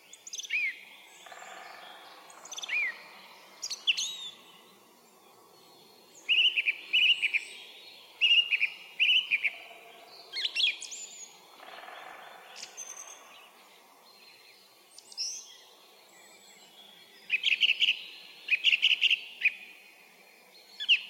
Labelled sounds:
Song Thrush (Turdus philomelos)
- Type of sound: call